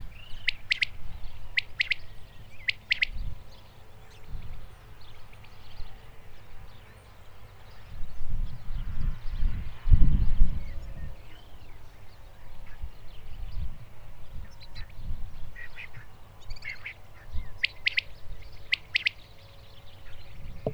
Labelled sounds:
Common Quail (Coturnix coturnix)
- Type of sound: song
- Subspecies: conturbans
- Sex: male
- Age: adult
- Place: Regatos, Angra do Heroísmo, Portugal
- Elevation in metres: 220
- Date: 2023-07-13 17:28